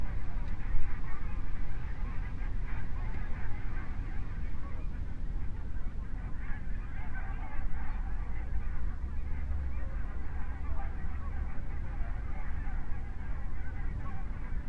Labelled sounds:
Barnacle Goose (Branta leucopsis)
- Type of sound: call, flight call
- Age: adult
- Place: Caerlaverock WWT, Dumfriesshire, Scotland, United Kingdom
- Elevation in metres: 10
- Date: 2022-01-30 14:34
- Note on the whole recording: Barnacle geese call ... xlr SASS to MixPre3 ... not edited ... background noise ... Campbell Hide ... windy